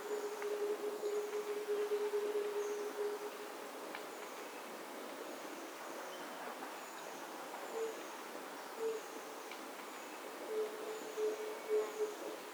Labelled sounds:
Tambourine Dove (Turtur tympanistria)
- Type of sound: song